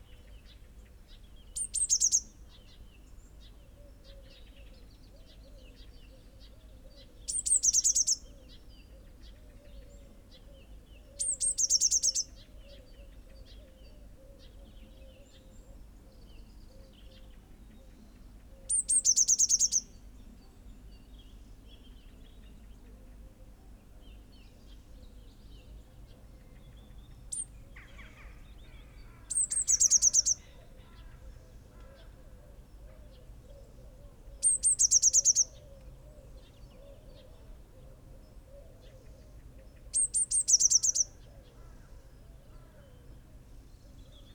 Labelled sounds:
Eurasian Blue Tit (Cyanistes caeruleus)